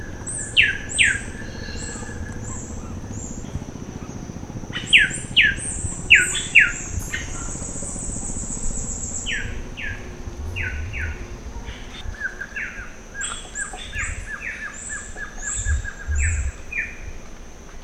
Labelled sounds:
Orange-fronted Plushcrown (Metopothrix aurantiaca)
- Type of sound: call, song
- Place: São Sebastião do Uatumã, Amazonas, Brazil
- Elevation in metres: 10
- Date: 2017-02-28 08:00